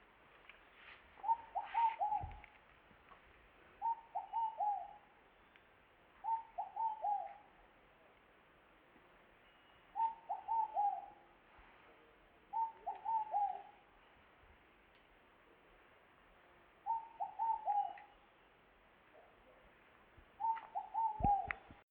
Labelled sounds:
Ruddy Pigeon (Patagioenas subvinacea)
- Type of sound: song
- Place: Monteverde Cloudforest Reserve, Puntarenas, Costa Rica
- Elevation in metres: 1700
- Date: 2019-02-16 12:00